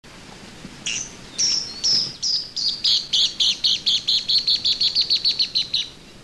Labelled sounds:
Rusty-vented Canastero (Asthenes dorbignyi)
- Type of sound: stuttersong
- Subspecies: dorbignyi
- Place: Chuquisaca: N. of Tarabuco, Bolivia
- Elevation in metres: 3350
- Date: 1995-03-10
- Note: Ref.: NK CVIB 28-30